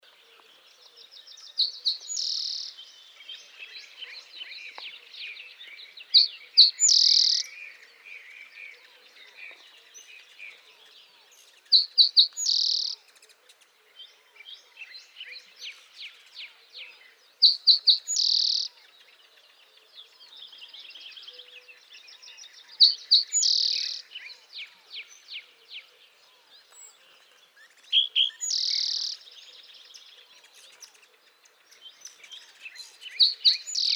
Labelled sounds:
Spotted Towhee (Pipilo maculatus)
- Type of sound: song
- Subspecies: montanus
- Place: Portal, Arizona, United States
- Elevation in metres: 1400
- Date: 2015-06-09 06:42
- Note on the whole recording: from a 15m perch on top of a sycamore, briefly dislodged by a Brown-crested Flycatcher, eventually departed on its own